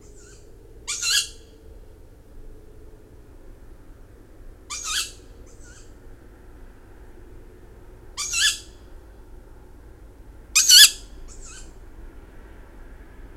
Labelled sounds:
Tawny Owl (Strix aluco)
- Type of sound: begging call